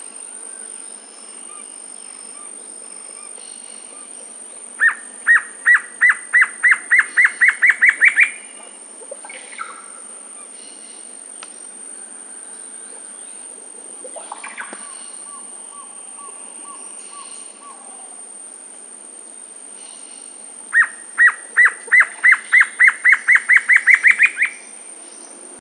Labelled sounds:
Black-crested Antshrike (Sakesphorus canadensis)
- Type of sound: song